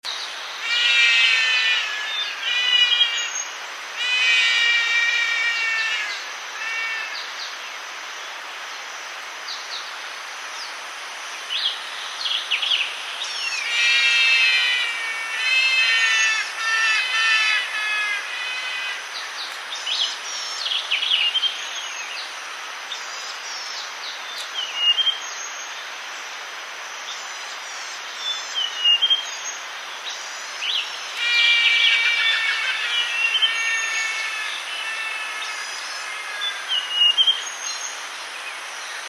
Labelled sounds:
Trumpeter Hornbill (Bycanistes bucinator)
- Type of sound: call
- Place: Oribi Gorge Nature Reserve, South Africa
- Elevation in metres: 220
- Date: 2010-01-09 7:47
- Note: A pair calling from the groge walls